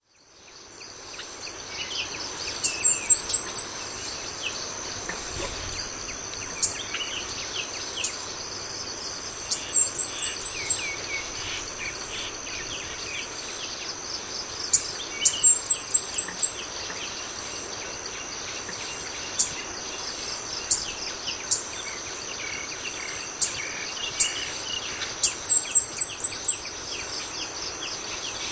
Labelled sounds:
Orange-bellied Flowerpecker (Dicaeum trigonostigma)
- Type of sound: song
- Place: Ton Chong Fa, Khao Lak, Thailand
- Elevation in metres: 140
- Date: 2010-01-03 07:00